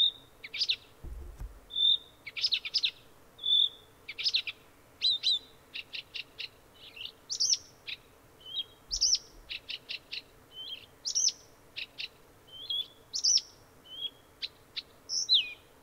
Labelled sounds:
Blyth's Reed Warbler (Acrocephalus dumetorum)